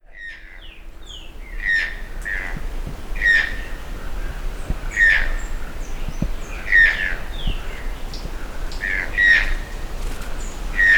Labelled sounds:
Channel-billed Toucan (Ramphastos vitellinus)
- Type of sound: song
- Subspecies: culminatus
- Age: adult
- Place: Fazenda Água Limpa, Brasilia, Distrito Federal, Brazil
- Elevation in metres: 1100
- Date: 2020-09-09 10:30